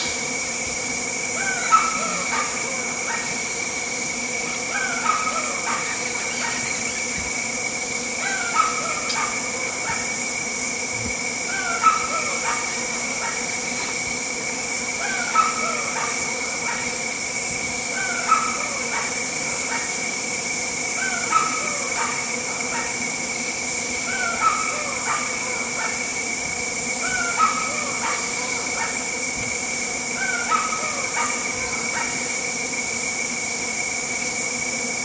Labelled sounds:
Grey Junglefowl (Gallus sonneratii)
- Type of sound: call